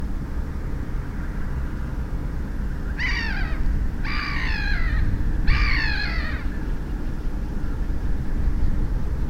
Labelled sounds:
Black-headed Gull (Chroicocephalus ridibundus)
- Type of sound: nocturnal flight call
- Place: Nationalparkzentrum Wattenmeer (near Cuxhaven), Niedersachsen, Germany
- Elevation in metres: 10
- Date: 2024-03-14 00:00